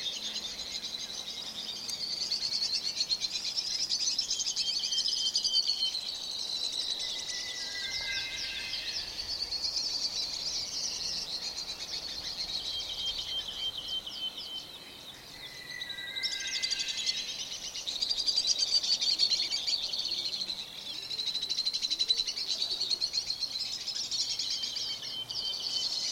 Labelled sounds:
White-throated Swift (Aeronautes saxatalis)
- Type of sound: flight call